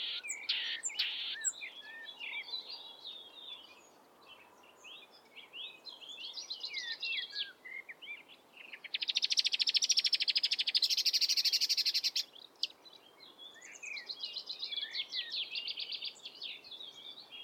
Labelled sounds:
Marsh Warbler (Acrocephalus palustris)
- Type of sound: song